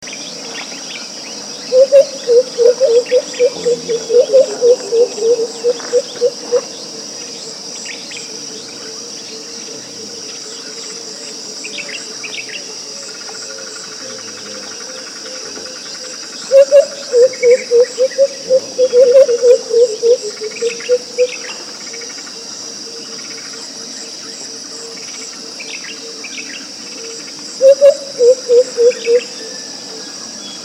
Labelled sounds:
Blue-headed Coucal (Centropus monachus)
- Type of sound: song
- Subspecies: fischeri
- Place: Kakum National Park, Ghana
- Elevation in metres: 170
- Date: 2013-02-26